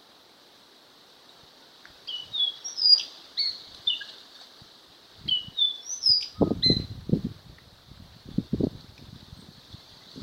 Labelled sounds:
Black Catbird (Melanoptila glabrirostris)
- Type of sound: song
- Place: Cozumel, Quintana Roo, Mexico
- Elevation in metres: 10
- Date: 2015-04-20 11:00